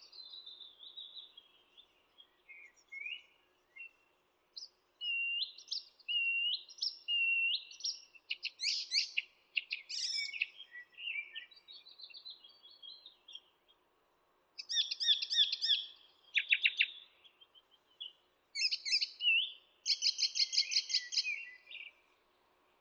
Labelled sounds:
Icterine Warbler (Hippolais icterina)
- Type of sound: song